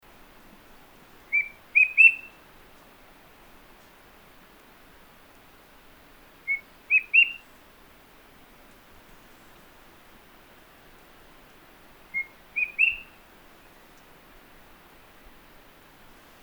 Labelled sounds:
Urrao Antpitta (Grallaria urraoensis)
- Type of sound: song
- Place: RNA El Colibrí del Sol, Páramo de Frontino, Antioquia, Colombia
- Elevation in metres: 2500
- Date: 2011-06-20 09:50
- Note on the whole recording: natural vocalization